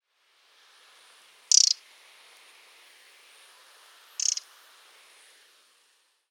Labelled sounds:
Moltoni's Warbler (Curruca subalpina)
- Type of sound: alarm call
- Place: Arrondissement de Calvi (near Palasca), Haute-Corse, Corse, France
- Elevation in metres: 40
- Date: 2021-06-22 11:30